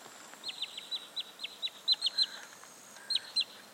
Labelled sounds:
Wood Sandpiper (Tringa glareola)
- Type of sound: call
- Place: Batumi, Adjara, Georgia
- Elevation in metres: 0
- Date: 2014-08-06 08:00